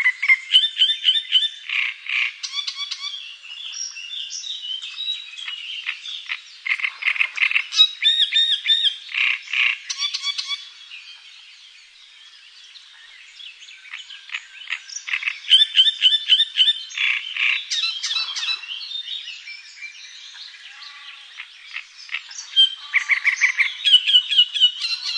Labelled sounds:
Great Reed Warbler (Acrocephalus arundinaceus)
- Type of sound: song